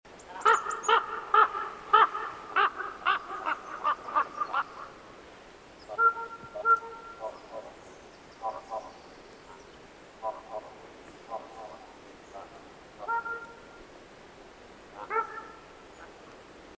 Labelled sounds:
Northern Raven (Corvus corax)
- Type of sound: call
- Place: Tresminas, Vila Pouca de Aguiar, Vila Real, Portugal
- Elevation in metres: 600
- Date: 2016-02-29 11:00